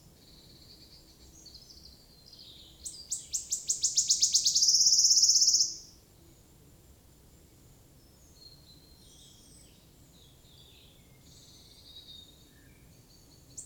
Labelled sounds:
Wood Warbler (Phylloscopus sibilatrix)
- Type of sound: song